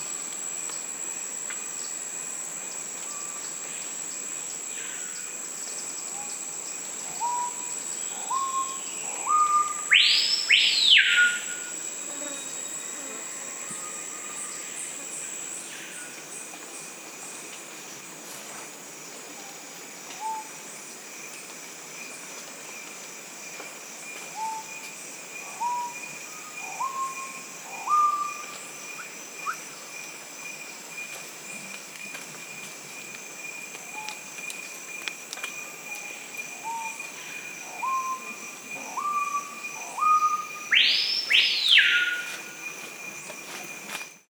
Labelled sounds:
Screaming Piha (Lipaugus vociferans)
- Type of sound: song